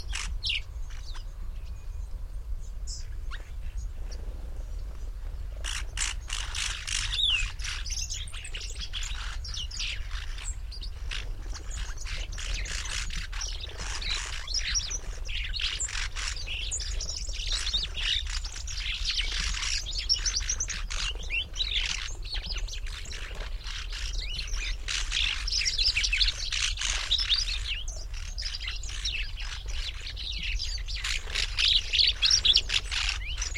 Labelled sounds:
Lark Sparrow (Chondestes grammacus)
- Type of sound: song